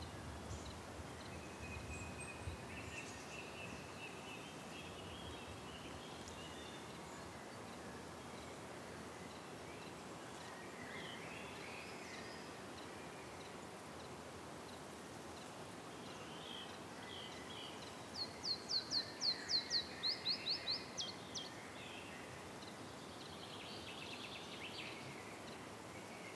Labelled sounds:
Common Chiffchaff (Phylloscopus collybita)